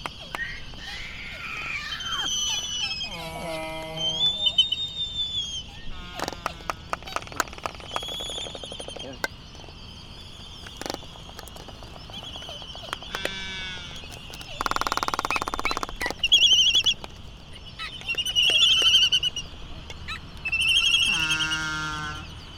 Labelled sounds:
Laysan Albatross (Phoebastria immutabilis)